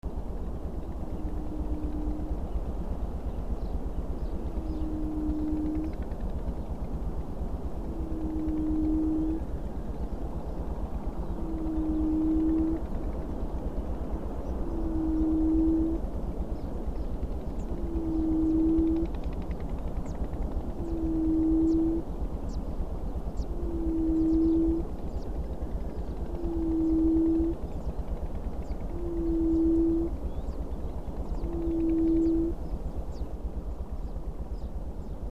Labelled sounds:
Common Buttonquail (Turnix sylvaticus)
- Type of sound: song
- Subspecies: sylvaticus
- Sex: female
- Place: sidi moussa-oualidia, el jadida, marruecos, Morocco
- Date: 2017-06-19
- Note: Sesión 1 de canto de una hembra. El ejemplar estaba muy activo cantando cada 2 o 3 minutos, algo poco usual, y lo hizo desde el amanecer hasta media mañana. El torillo andaluz tiene una interesante inversión en los papeles sexuales poco frecuente en las aves, ya que la hembra, que es más colorida y casi un tercio mayor que el macho, canta y defiende el territorio mientras que él es quien incuba y cuida de los polluelos